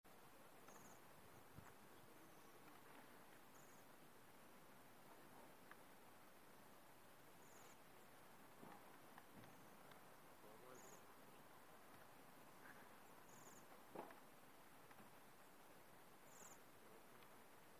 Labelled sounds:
Bohemian Waxwing (Bombycilla garrulus)
- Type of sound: call
- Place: Vareler Tief (near Varel), Niedersachsen, Germany
- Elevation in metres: 0
- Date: 2020-01-25 14:51
- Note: 5 vorjährige, ein adultes Männchen und ein adultes Weibchen sitzen rufend in einer Esche und fressen Beeren im Weißdorn; Aufnahme mit dem Handy